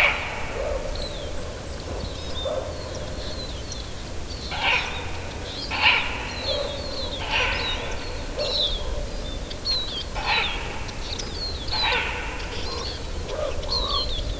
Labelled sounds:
Ural Owl (Strix uralensis)
- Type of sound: call